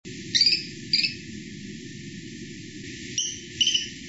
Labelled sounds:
Drab-breasted Bamboo Tyrant (Hemitriccus diops)
- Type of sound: call
- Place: Itatiaia NP, RJ, Brazil
- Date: 1997-09-08
- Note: Call. two variations